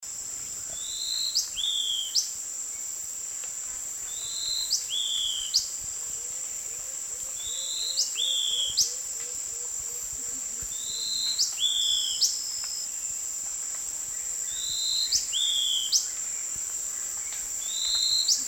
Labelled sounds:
Yellow-breasted Boatbill (Machaerirhynchus flaviventer)
- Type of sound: song
- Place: Nimbokrang, Papua, Indonesia
- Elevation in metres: 70
- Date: 2017-10-07 09:00